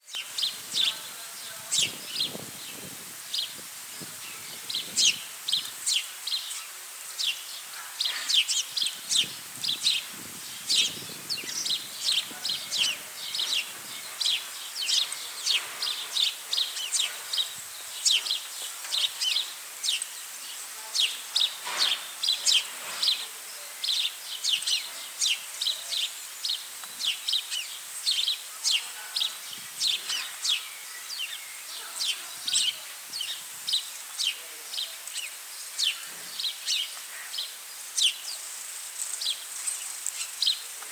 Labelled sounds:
Italian Sparrow (Passer italiae)
- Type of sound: call
- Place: Val di Nizza (near Casa Ponte), Provincia di Pavia, Lombardia, Italy
- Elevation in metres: 440
- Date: 2021-04-01 14:14